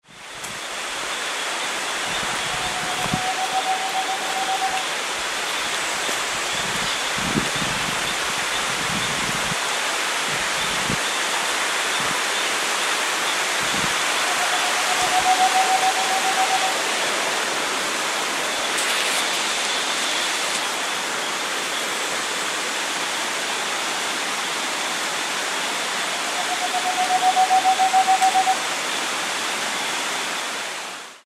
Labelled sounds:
Moustached Antpitta (Grallaria alleni)
- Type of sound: song
- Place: Parque Regional Ucumari--sector Otun-Cedral, Colombia
- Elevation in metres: 2000
- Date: 2019-03-24 08:50